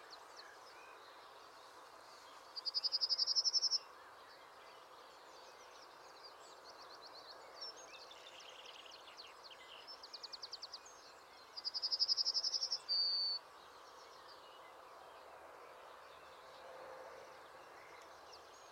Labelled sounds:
Yellowhammer (Emberiza citrinella)